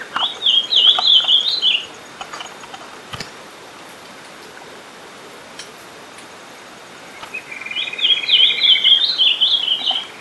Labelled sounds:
Ultramarine Grosbeak (Cyanoloxia brissonii)
- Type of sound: song
- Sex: male
- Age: adult
- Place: Botumirim, Minas Gerais, Brazil
- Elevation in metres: 950
- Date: 2020-01-13 17:25